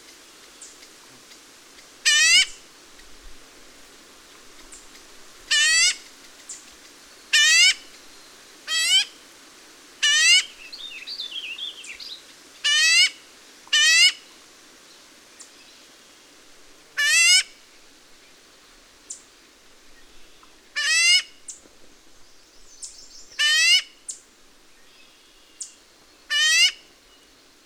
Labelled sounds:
Black-billed Magpie (Pica hudsonia)
- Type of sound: call